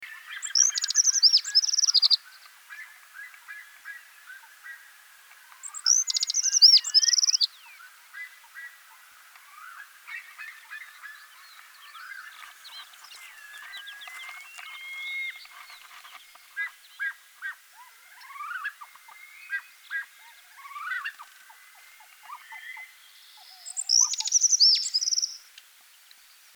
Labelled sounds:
Brown Accentor (Prunella fulvescens)
- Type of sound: song
- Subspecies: dahurica
- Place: Baga Bogt, Baruunbayan-Ulaan, Övörkhangai, Mongolia
- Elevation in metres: 2450
- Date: 2017-05-27 06:15